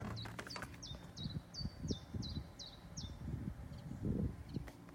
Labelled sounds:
Common Chiffchaff (Phylloscopus collybita)
- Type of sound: song
- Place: Värmdö, Stockholms län, Sweden
- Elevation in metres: 30
- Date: 2021-07-14 19:12
- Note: In top of a tall dead tree in a mixed forest; dry landscape